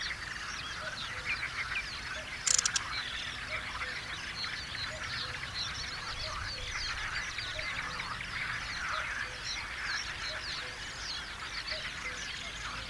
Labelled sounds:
Sedge Warbler (Acrocephalus schoenobaenus)
- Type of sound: alarm call